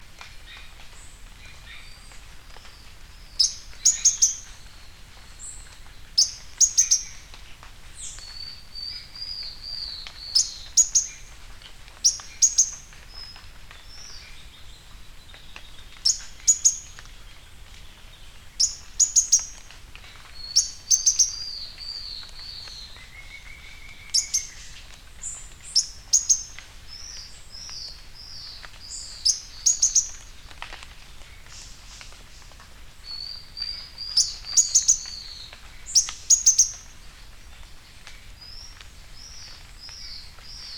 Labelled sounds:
Yellow-lored Tody-Flycatcher (Todirostrum poliocephalum)
- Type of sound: song
- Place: Ubatuba - Folha Seca road, Sao Paulo, Brazil
- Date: 2004-07-23 06:45
- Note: ID certainty 100%. (Archiv. tape 321 side B track 11 seq. A)